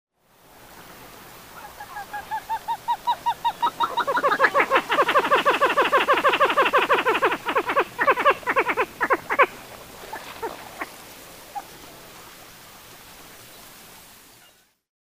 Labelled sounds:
Pied-billed Grebe (Podilymbus podiceps)
- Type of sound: call, song
- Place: Lake Balmorhea, Reeves, Texas, United States
- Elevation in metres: 950
- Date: 2017-12-20 11:25
- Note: three hidden behind cattails